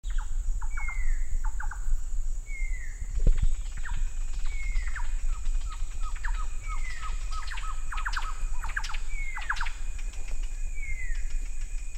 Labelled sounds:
Thrush-like Wren (Campylorhynchus turdinus)
- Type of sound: song
- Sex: female, male
- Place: Itaituba, Para, Brazil
- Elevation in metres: 180
- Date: 2011-12-03 08:30